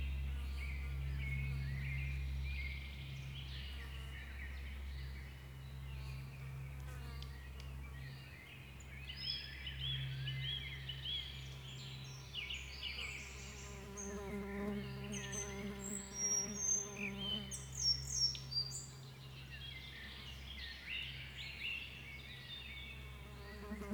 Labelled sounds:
Collared Flycatcher (Ficedula albicollis)
- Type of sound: song